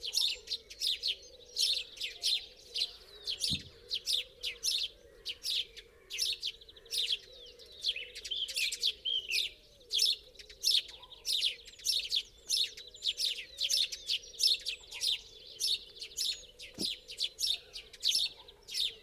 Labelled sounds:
House Sparrow (Passer domesticus)
- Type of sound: call
- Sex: female, male
- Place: Ryedale District (near Helperthorpe), North Yorkshire, England, United Kingdom
- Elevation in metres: 80
- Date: 2013-06-07 04:51
- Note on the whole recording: House sparrow soundscape ... not filtered ... open lavalier mics attached to clothes pegs fixed to bush